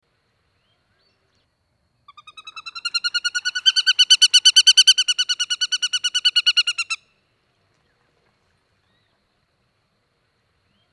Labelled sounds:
Orange-breasted Falcon (Falco deiroleucus)
- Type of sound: call
- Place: Pousada Penhasco, Chapada dos Guimarães, Mato Grosso, Brazil
- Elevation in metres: 800
- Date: 2013-08-11 16:30
- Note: natural vocalization; calls from a small individual (presumed male) perched at the end of a dead snag overlooking a very tall cliff and surrounded by dense, fairly tall and humid forest